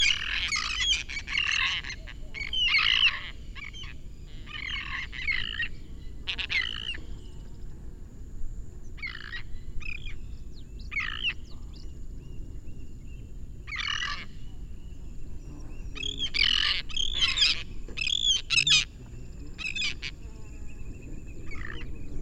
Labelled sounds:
Royal Tern (Thalasseus maximus)
- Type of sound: flight call
- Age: adult
- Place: Ahome, Sinaloa, Mexico
- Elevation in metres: 0
- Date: 2020-07-07 06:30